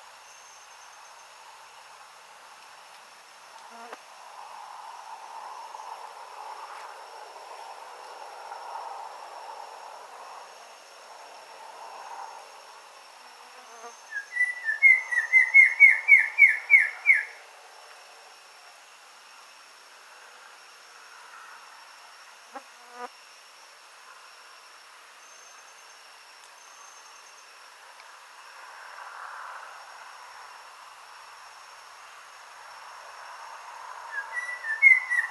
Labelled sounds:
White-browed Antpitta (Hylopezus ochroleucus)
- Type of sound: call